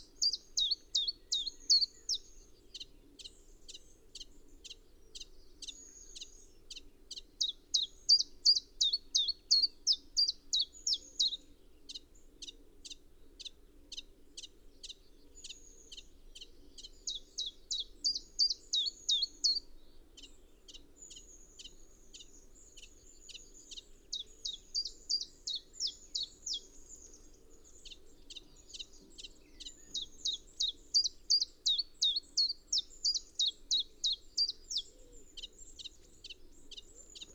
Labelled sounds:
Common Chiffchaff (Phylloscopus collybita)
- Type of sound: song